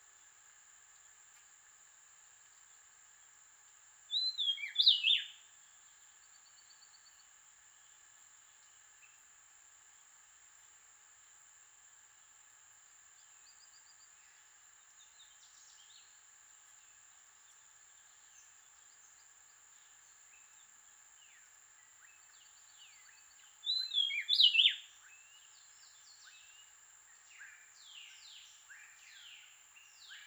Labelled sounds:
Spot-breasted Wren (Pheugopedius maculipectus)
- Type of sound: song